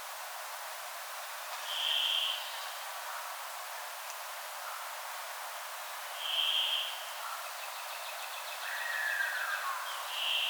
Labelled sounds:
Brambling (Fringilla montifringilla)
- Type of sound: call